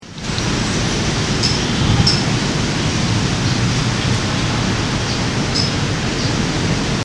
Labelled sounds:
Philippine Pygmy Woodpecker (Yungipicus maculatus)
- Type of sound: call
- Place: Balintawak, Quezon City, Metro Manila, Philippines
- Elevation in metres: 30
- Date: 2014-06-07 16:46